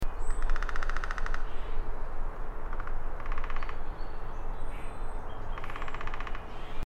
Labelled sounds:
Downy Woodpecker (Dryobates pubescens)